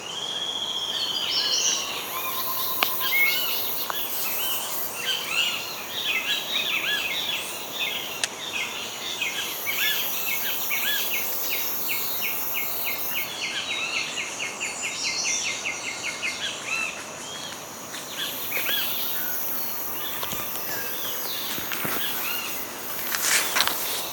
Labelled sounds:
Trilling Gnatwren (Ramphocaenus melanurus)
- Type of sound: song
- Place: Radisson Summit Hotel, Panamá, Panama
- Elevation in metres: 110
- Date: 2018-03-25 07:30